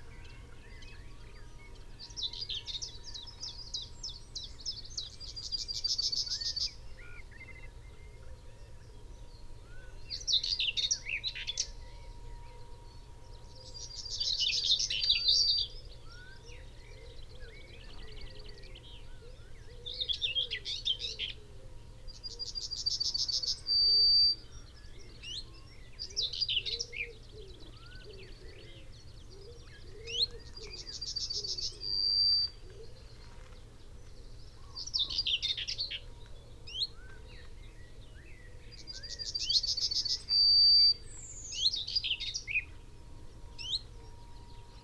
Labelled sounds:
Common Chiffchaff (Phylloscopus collybita)
- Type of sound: song